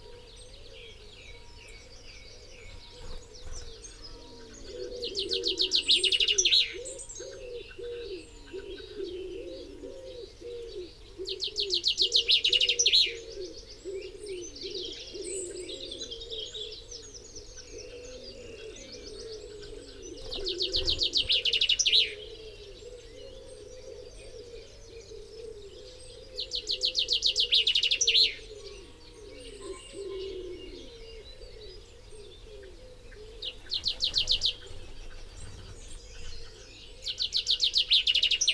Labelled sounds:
Common Chaffinch (Fringilla coelebs)
- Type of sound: song